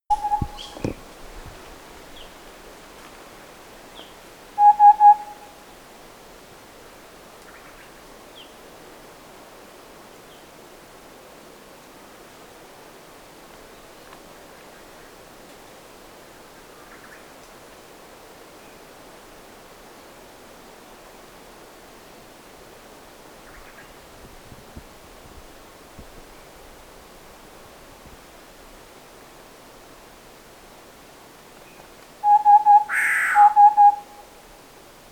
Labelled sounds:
East Coast Boubou (Laniarius sublacteus)
- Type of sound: song
- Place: Kiwengwa-Pongwe forest_Kaskazini B, Unguja North Region, Zanzibar, Tanzania
- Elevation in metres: 29
- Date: 2021-01-26 15:19